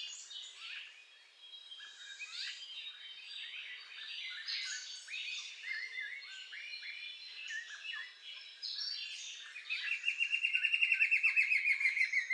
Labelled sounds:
Ivory-billed Woodcreeper (Xiphorhynchus flavigaster)
- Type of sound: song